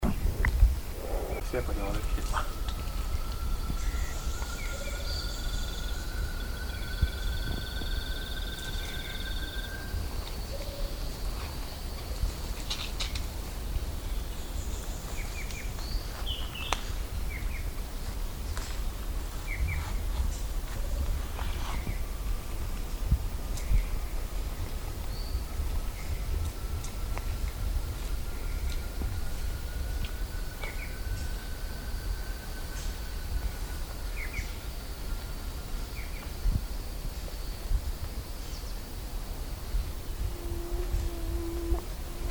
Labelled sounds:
Cryptic Antthrush (Chamaeza meruloides)
- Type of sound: song
- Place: Parque Nacional Itatiaia (Hotel Simon), Rio de Janeiro, Brazil
- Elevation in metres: 1080
- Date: 2004-02-19